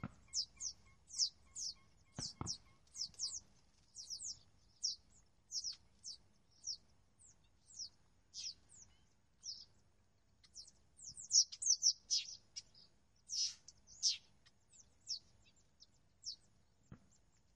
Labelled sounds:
Black-headed Weaver (Ploceus melanocephalus)